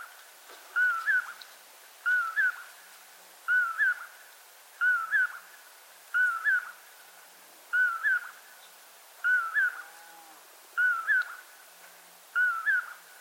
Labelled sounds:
Common Poorwill (Phalaenoptilus nuttallii)
- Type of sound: song